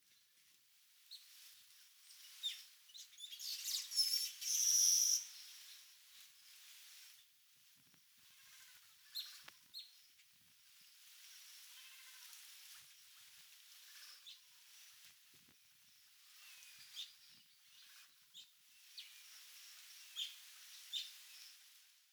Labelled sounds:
Village Weaver (Ploceus cucullatus)
- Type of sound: call, song
- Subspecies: cucullatus
- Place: Simal, Fatick, Senegal
- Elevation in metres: 10
- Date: 2015-05-02 07:00